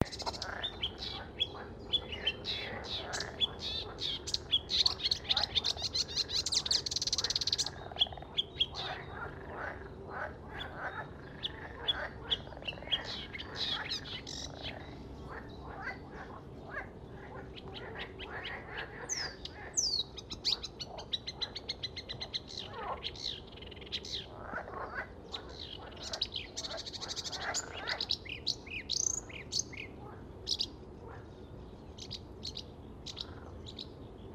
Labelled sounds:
Marsh Warbler (Acrocephalus palustris)
- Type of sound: song
- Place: Mykolaivs'kyi district, Lviv Oblast, Ukraine
- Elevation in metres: 240
- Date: 2021-06-06 14:30